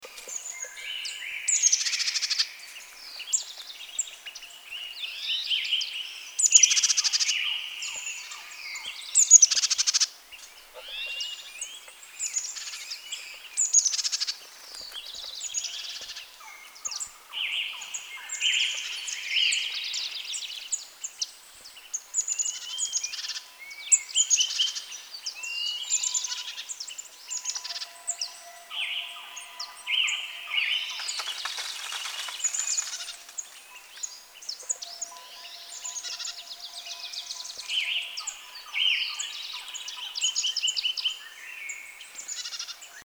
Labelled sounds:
Bridled Titmouse (Baeolophus wollweberi)
- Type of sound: song
- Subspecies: wollweberi
- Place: Durango Highway Km 185, Concordia, Sinaloa, Mexico
- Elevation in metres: 2000
- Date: 2015-04-15 09:26